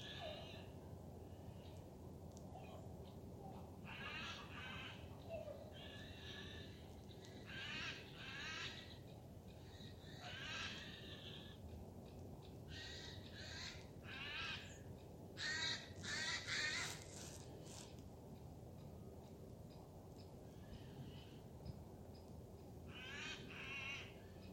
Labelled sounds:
Eurasian Jay (Garrulus glandarius)